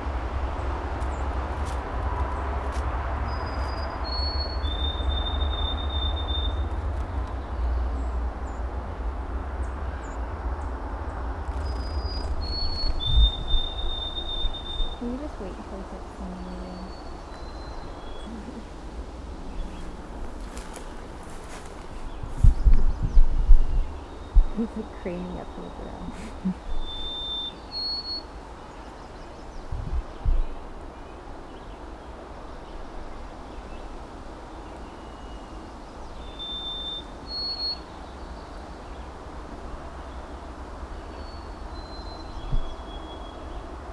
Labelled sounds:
White-throated Sparrow (Zonotrichia albicollis)
- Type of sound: song